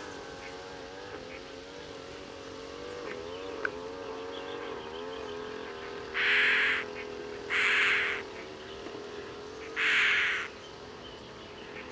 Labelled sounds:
Eurasian Hoopoe (Upupa epops)
- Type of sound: call